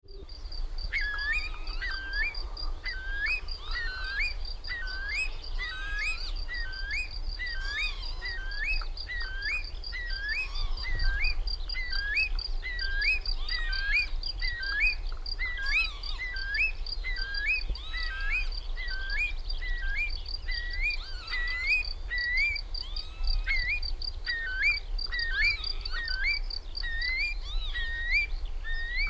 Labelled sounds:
Eurasian Curlew (Numenius arquata)
- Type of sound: alarm call, call
- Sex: male
- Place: Gmina Wiśniewo (near Bogurzynek), Mława County, Masovian Voivodeship, Poland
- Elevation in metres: 110
- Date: 2018-06-09 18:30
- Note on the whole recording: Male with nestlings